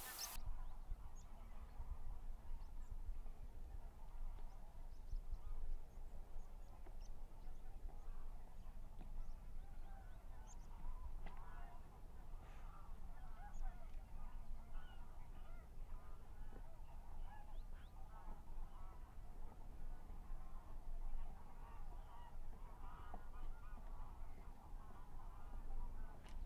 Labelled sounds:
Meadow Pipit (Anthus pratensis)